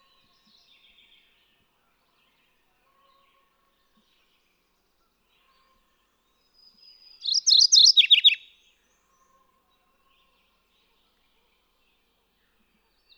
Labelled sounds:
Mourning Warbler (Geothlypis philadelphia)
- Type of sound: song